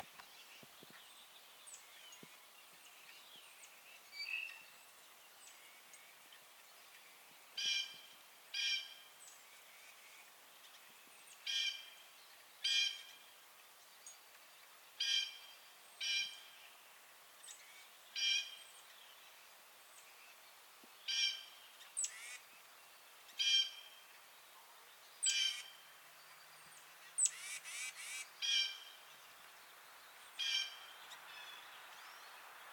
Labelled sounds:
Blue Jay (Cyanocitta cristata)
- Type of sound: call
- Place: Hendrix Habitat - Fairview, Williamson County, Tennessee, United States
- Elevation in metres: 260
- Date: 2019-03-28 15:00
- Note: Recorded on: H4n Pro with internal mics